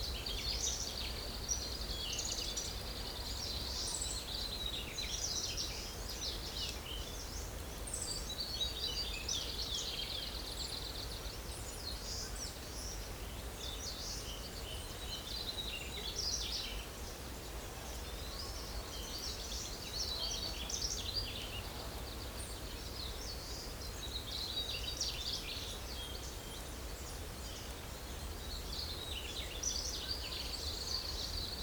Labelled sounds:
Mugimaki Flycatcher (Ficedula mugimaki)
- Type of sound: song
- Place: Khasanskiy rayon, Primorskiy kray, Russian Federation
- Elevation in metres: 130
- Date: 2016-05-13 10:00